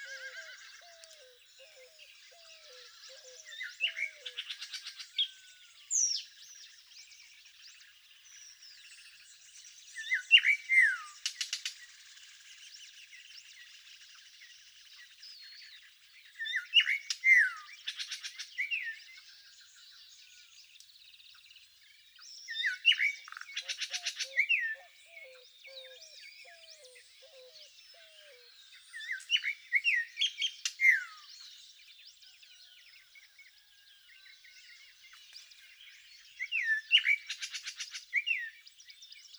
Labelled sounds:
Blue Mockingbird (Melanotis caerulescens)
- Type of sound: song